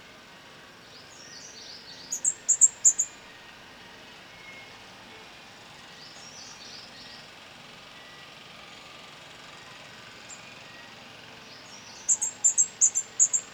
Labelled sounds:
Fire-breasted Flowerpecker (Dicaeum ignipectus)